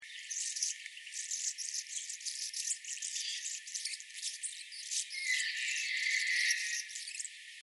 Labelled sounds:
Anna's Hummingbird (Calypte anna)
- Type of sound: song
- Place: Altadena residence, Los Angeles Cty., California, United States
- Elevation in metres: 460
- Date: 2012-06-28 08:50